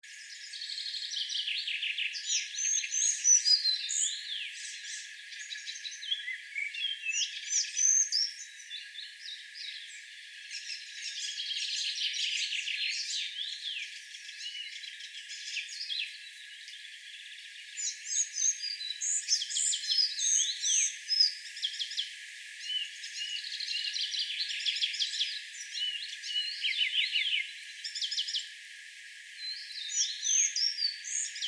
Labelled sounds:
Collared Flycatcher (Ficedula albicollis)
- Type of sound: call, song
- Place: Cheboksary, gorod Cheboksary, Республика Чувашская - Чувашия, Russian Federation
- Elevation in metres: 190
- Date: 2014-05-30 11:30